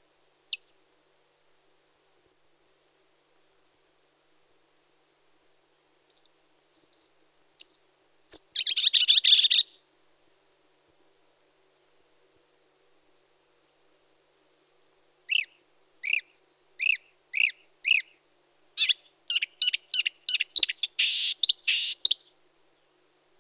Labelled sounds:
Marsh Warbler (Acrocephalus palustris)
- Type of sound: song